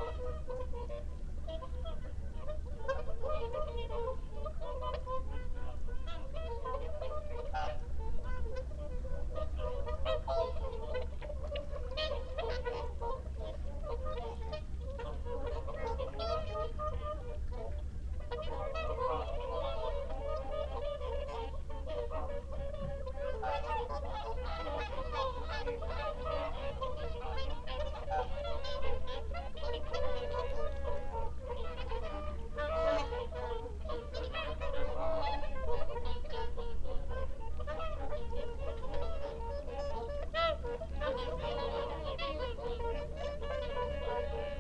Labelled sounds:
Whooper Swan (Cygnus cygnus)